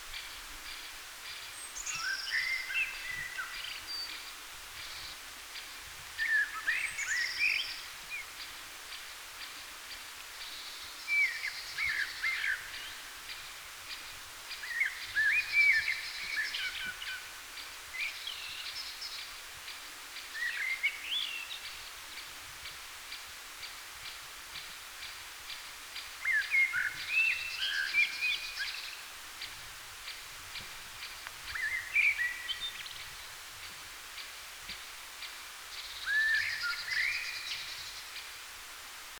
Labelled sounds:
Common Blackbird (Turdus merula)
- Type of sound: song